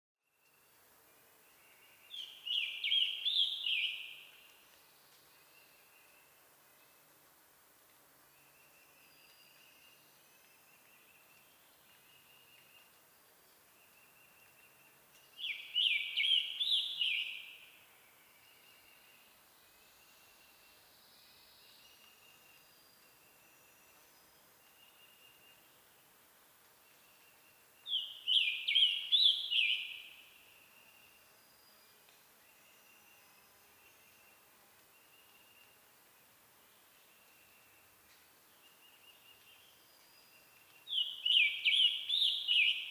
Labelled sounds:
Scarlet Tanager (Piranga olivacea)
- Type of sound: song
- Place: Great Smoky Mountains National Park, Schoolhouse Gap Trail, Blount County, Tennessee, United States
- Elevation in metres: 550
- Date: 2015-06-09 08:38